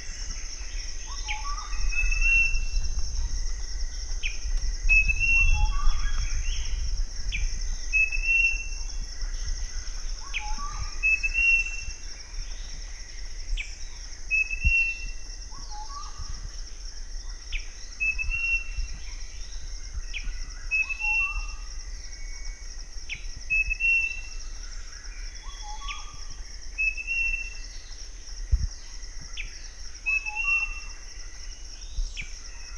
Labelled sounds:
Blackcap Illadopsis (Illadopsis cleaveri)